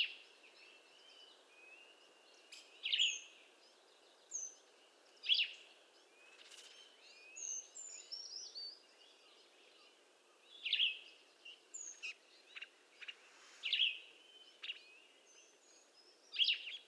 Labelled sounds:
Brown Creeper (Certhia americana)